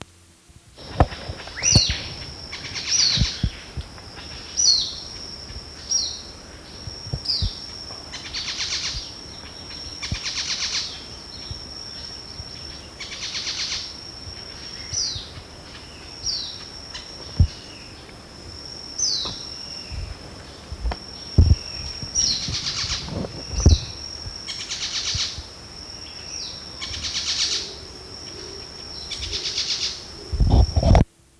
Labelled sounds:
Slaty Monarch (Mayrornis lessoni)
- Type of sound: call
- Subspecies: lessoni
- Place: Vunisea-Namara Rd., Kadavu, Fiji